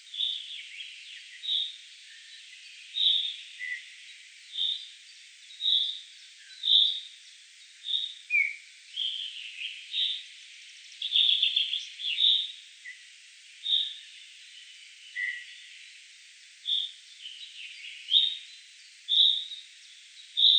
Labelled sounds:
Common Chaffinch (Fringilla coelebs)